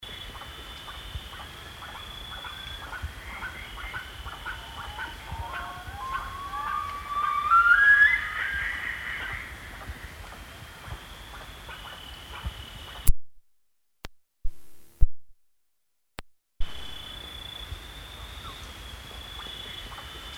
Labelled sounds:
Sickle-winged Guan (Chamaepetes goudotii)
- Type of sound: call
- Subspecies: sanctaemarthae
- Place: Magdalena: San Lorenzo ridge, Sierra Nevada de Santa Marta, Colombia
- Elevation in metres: 1950
- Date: 2007-02-02 05:15
- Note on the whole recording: Humid forest. Krabbe (2008) cut 1. Tape reference: A 201-,,,-350